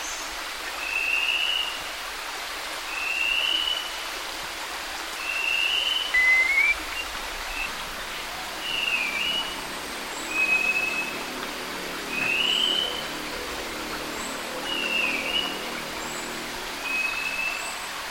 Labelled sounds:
Great Shortwing (Heinrichia calligyna)
- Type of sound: song